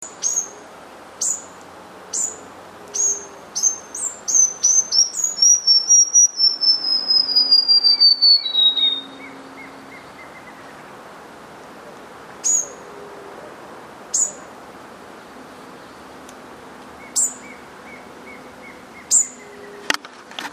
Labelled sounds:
White-rimmed Warbler (Myiothlypis leucoblephara)
- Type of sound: song
- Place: Bragança Paulista, São Paulo, Brazil
- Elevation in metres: 780
- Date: 2010-08-04 8:30